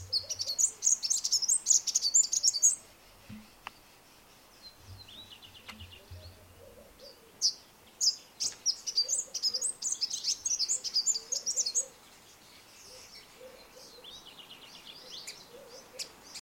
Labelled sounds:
Greater Double-collared Sunbird (Cinnyris afer)
- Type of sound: call
- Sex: male
- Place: Grahamstown, Western District, Eastern Cape, South Africa
- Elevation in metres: 480
- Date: 2015-02-25 10:30
- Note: Male bird seen singing from a tree in a suburban garden